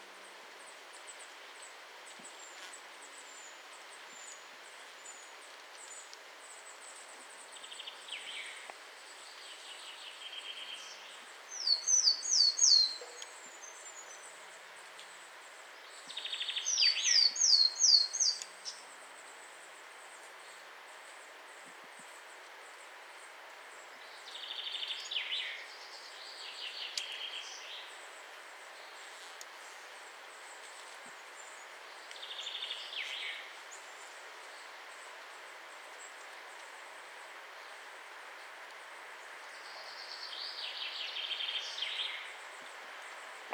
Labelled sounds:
Willow Tit (Poecile montanus)